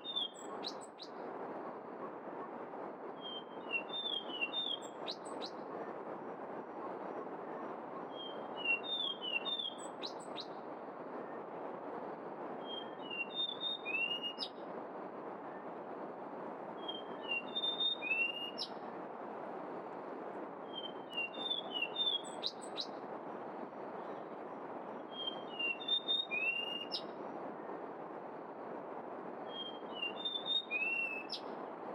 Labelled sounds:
Brown Scrub Robin (Cercotrichas signata)
- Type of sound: song